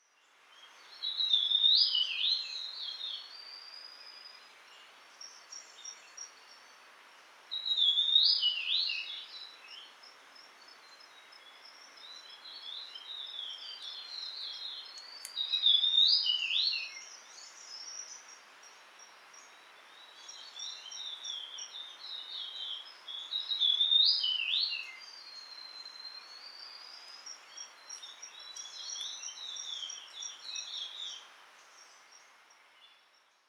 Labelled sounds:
Mountain Fulvetta (Alcippe peracensis)
- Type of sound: song
- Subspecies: annamensis
- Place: Tad Fane, Paksong KM38, Champasak, Laos
- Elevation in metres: 950
- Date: 2024-03-09 06:00